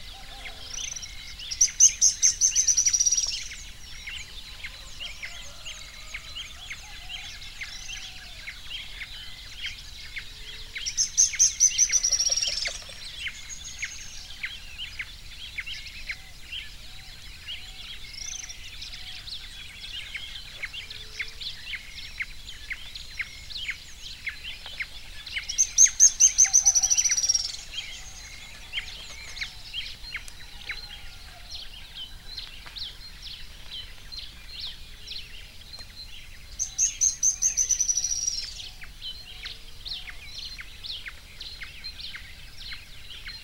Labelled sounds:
Grey-headed Spinetail (Cranioleuca semicinerea)